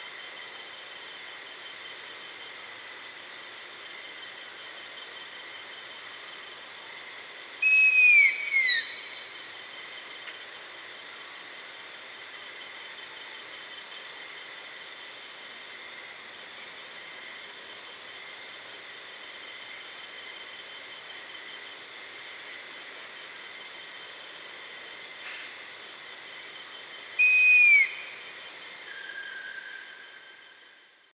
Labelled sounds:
Striped Owl (Asio clamator)
- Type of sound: Song